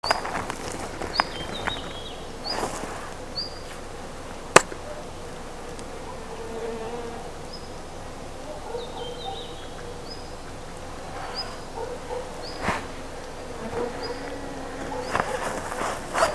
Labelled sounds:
Red-flanked Bluetail (Tarsiger cyanurus)
- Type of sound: call, song
- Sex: male
- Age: adult
- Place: Khonuu, Momskiy Natsional'nyy Ulus, Respublika Sakha (Yakutiya), Russian Federation
- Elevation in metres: 200
- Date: 2021-06-06 02:00